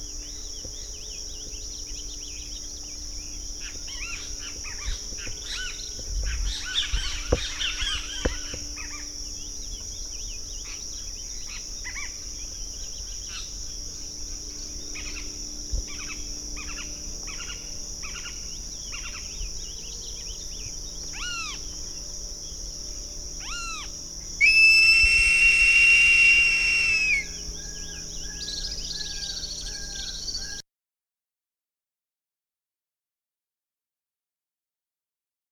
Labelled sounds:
Great Black Hawk (Buteogallus urubitinga)
- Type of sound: song